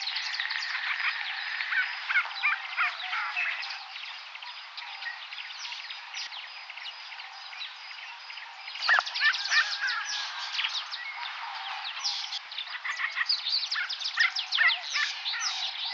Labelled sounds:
Yellow-bellied Greenbul (Chlorocichla flaviventris)
- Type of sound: call
- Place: Karatu, Arusha Region, Tanzania
- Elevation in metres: 1500
- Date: 2018-06-10 07:30
- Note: In the garden of Bashay Rift Lodge. Thank you for help. Bernard ID by James Bradley